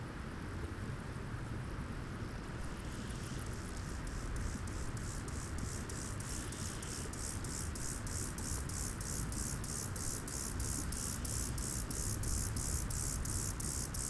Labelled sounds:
Chorthippus mollis
- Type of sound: calling song
- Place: Arrondissement de Briançon (near Abriès-Ristolas), Hautes-Alpes, Provence-Alpes-Côte d'Azur, France
- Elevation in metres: 1800
- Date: 2022-08-12 12:00